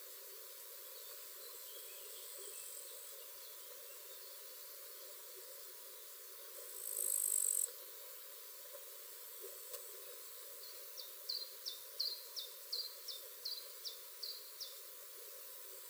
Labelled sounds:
Common Chiffchaff (Phylloscopus collybita)